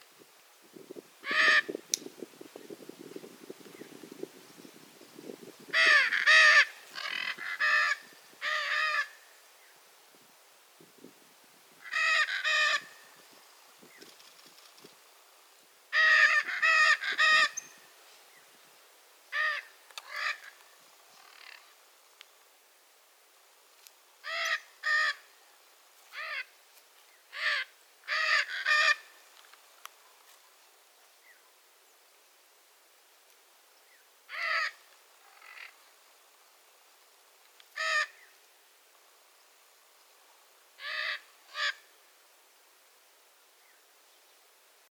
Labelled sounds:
Lear's Macaw (Anodorhynchus leari)
- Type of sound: call